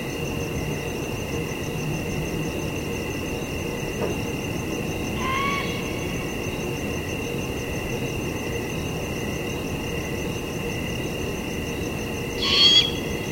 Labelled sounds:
Great Horned Owl (Bubo virginianus)
- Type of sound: begging call